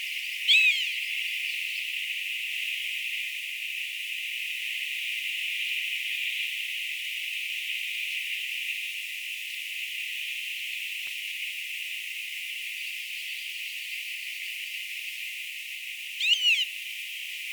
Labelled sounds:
Siberian Jay (Perisoreus infaustus)
- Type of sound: call
- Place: Baikal Ringing Station, Tankhoy, Irkutsk, Russian Federation
- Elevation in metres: 440
- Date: 2018-06-09 08:58
- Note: Volume increase and high pass using Audacity. Also. Have cut away species